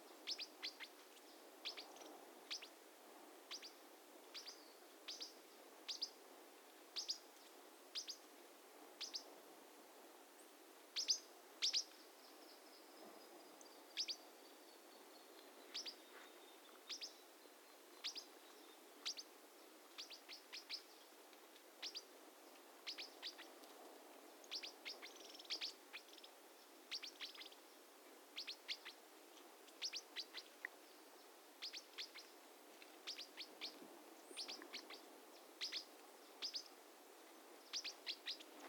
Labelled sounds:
Grey-hooded Parakeet (Psilopsiagon aymara)
- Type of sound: song